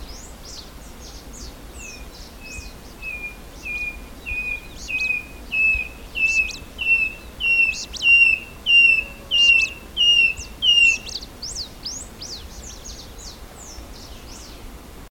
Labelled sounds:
Brushland Tinamou (Nothoprocta cinerascens)
- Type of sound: song